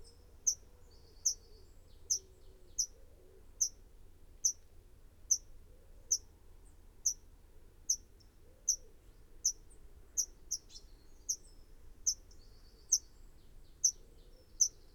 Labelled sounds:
Yellowhammer (Emberiza citrinella)
- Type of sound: call